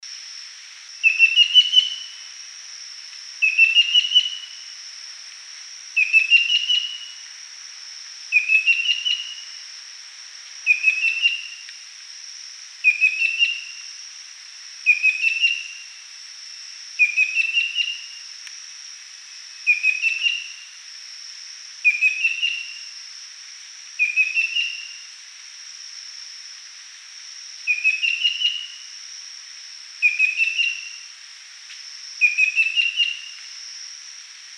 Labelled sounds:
Winchell's Kingfisher (Todiramphus winchelli)
- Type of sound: song
- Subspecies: nigrorum
- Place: Trail to plateau, Samar National Park HQ, Eastern Visayas, Philippines
- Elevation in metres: 260
- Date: 2020-02-23 11:25